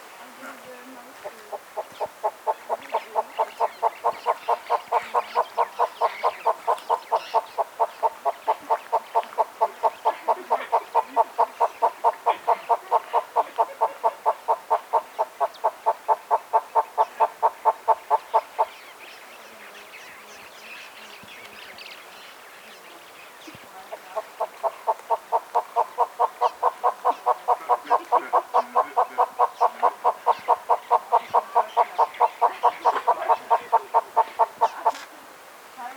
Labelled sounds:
Von der Decken's Hornbill (Tockus deckeni)
- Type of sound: song
- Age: adult
- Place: Mpala Research Centre Campsite, Laikipia County, Kenya
- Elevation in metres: 1700
- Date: 2022-08-19 10:30